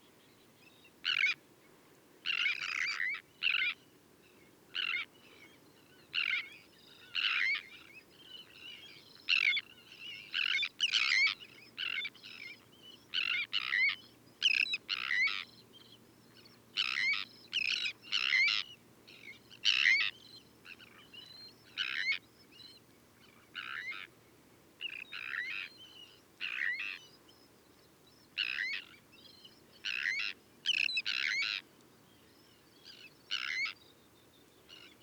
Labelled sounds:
Sandwich Tern (Thalasseus sandvicensis)
- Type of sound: call
- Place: Hyllekrog, Denmark
- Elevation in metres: 0
- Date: 2010-08-17 18:21